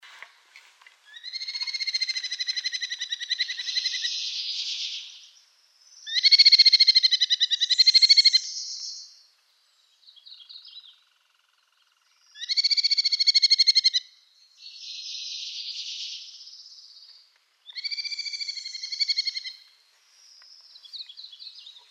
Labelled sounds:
Merlin (Falco columbarius)
- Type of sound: call
- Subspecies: suckleyi
- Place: Meziadin Lake Provincial Park, British Columbia, Canada
- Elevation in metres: 260
- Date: 2014-06-25 06:34
- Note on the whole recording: 9th recording of long series of a nesting pair; shorter calls certainly came from adults; calls that sounded like begging calls came from a bird that was not seen well but could fly and was adult sized (it is late June; could be fledged begging young); this recording: first vocalization in flight, the rest from a perch on top of the apparent nest tree; flying out at the end toward another perch